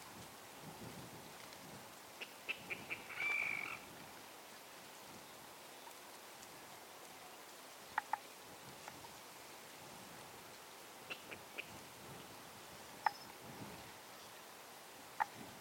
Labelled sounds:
Water Rail (Rallus aquaticus)
- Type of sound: song